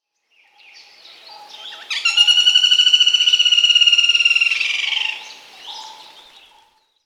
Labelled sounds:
Black-rumped Flameback (Dinopium benghalense)
- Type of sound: song
- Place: Bardia National Park, Bheri, Mid-Western Region, Nepal
- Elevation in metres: 180
- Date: 2012-12-10 16:30